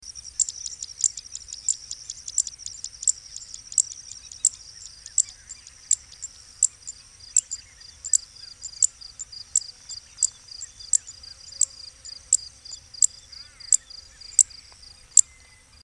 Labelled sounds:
Zitting Cisticola (Cisticola juncidis)
- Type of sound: song
- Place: Ntanda Cottage, Chingola, Copperbelt Province, Zambia
- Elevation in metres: 1300
- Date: 2024-01-06